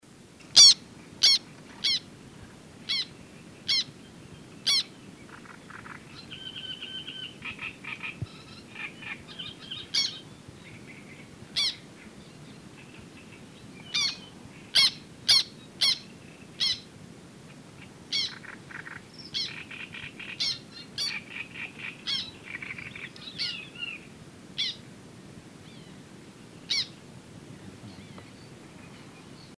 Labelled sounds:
Black Tern (Chlidonias niger)
- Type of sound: calls near young
- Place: Osowiec, Poland
- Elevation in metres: 105
- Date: 1988-06-27
- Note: Ref. tape 1A 88-91